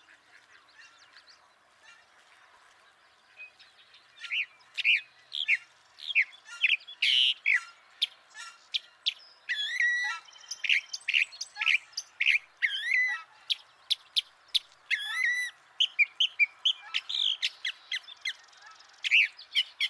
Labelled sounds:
California Thrasher (Toxostoma redivivum)
- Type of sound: song